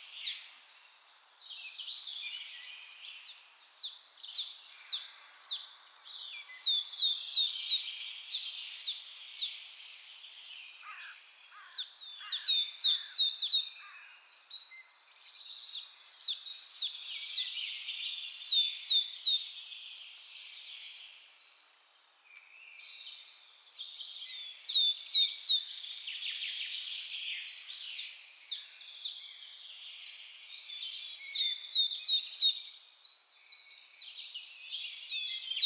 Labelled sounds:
Willow Tit (Poecile montanus)
- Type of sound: song